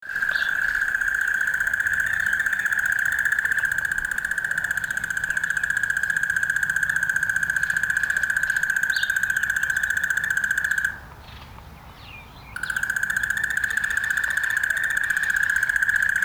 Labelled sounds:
Crested Barbet (Trachyphonus vaillantii)
- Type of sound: call
- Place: Fleurdal, Bloemfontein, Free State, South Africa
- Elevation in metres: 1400
- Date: 2019-05-12 09:00